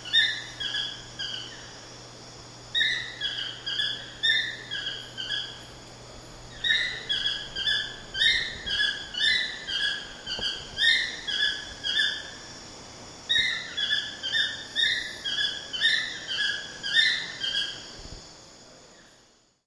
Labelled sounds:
Yellow-throated Toucan (Ramphastos ambiguus)
- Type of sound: call